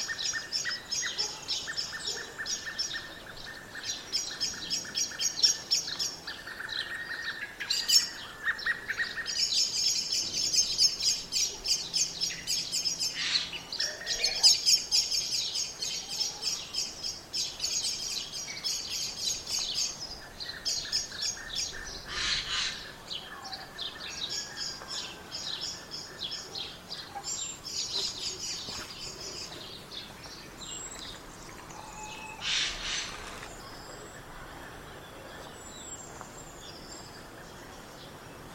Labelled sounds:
Common Blackbird (Turdus merula)
- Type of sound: begging call